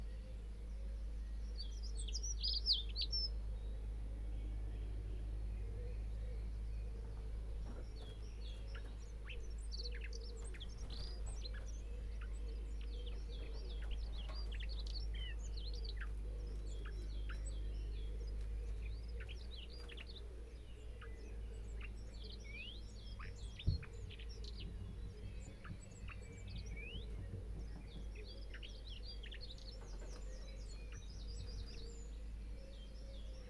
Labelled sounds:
Dunnock (Prunella modularis)
- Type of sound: song
- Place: Ryedale District (near Helperthorpe), North Yorkshire, England, United Kingdom
- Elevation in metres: 80
- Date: 2017-03-31 05:17
- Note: Dunnock song ... not filtered ... Olympus LS 14 integral mics ... time edited from unattended recording ... background noise